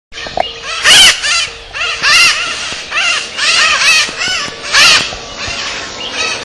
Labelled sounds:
Lord Derby's Parakeet (Psittacula derbiana)
- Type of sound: call
- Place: China-, China
- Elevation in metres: 950
- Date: 2013-06-01